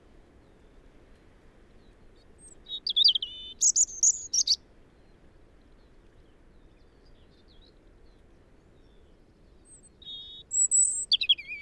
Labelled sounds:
European Robin (Erithacus rubecula)
- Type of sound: song
- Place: Ryedale District (near Helperthorpe), North Yorkshire, England, United Kingdom
- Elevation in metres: 90
- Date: 2016-05-10 06:18